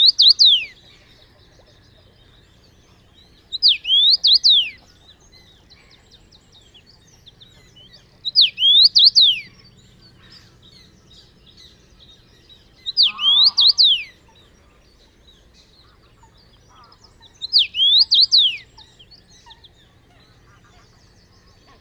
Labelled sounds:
Common Rosefinch (Carpodacus erythrinus)
- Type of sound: song